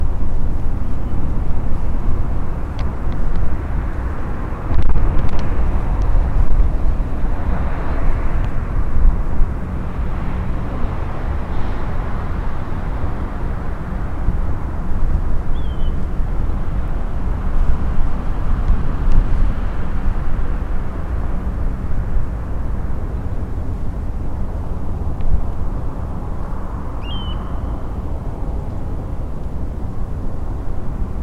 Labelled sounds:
European Golden Plover (Pluvialis apricaria)
- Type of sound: nocturnal flight call
- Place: Fléron, Liège, Wallonie, Belgium
- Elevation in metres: 200
- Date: 2022-10-20 06:11